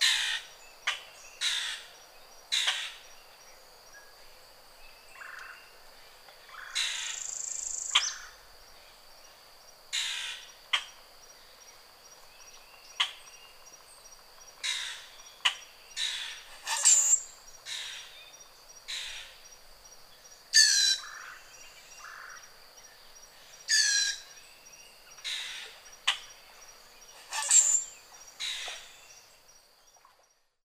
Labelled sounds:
Common Grackle (Quiscalus quiscula)
- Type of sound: song